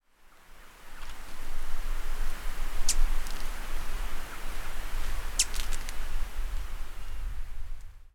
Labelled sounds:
Longuemare's Sunangel (Heliangelus clarisse)
- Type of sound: call
- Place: Chingaza, Colombia
- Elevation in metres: 3000